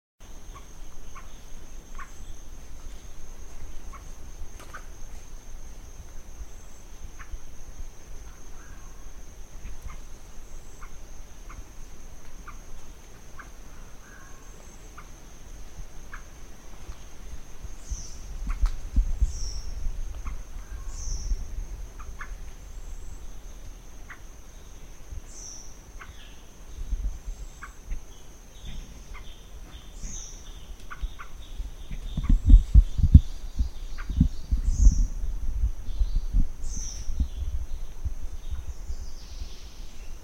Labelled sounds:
Sao Tome Thrush (Turdus olivaceofuscus)
- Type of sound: alarm call
- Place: Monte Carmo, Sao Tome
- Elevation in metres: 130
- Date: 2013-04-28 09:30
- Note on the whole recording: Singleton on understory branch about 2 meters up in primary forest